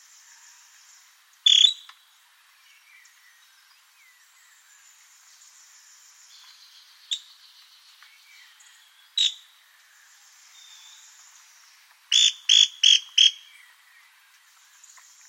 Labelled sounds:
Scale-crested Pygmy Tyrant (Lophotriccus pileatus)
- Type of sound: song
- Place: Affluentes, Peru
- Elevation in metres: 1500
- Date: 2015-06-21 08:30